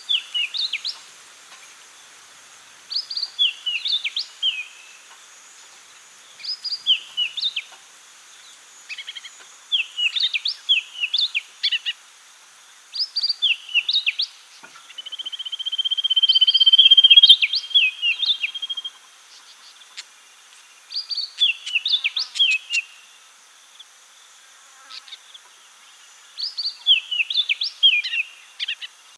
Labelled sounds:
White-browed Scrub Robin (Cercotrichas leucophrys)
- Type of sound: song